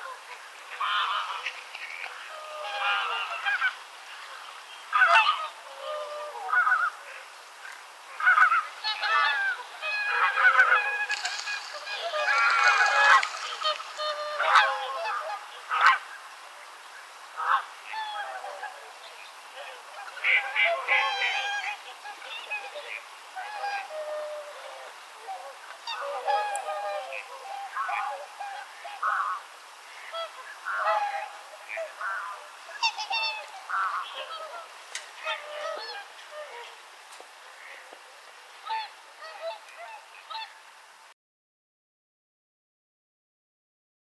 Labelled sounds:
Whooper Swan (Cygnus cygnus)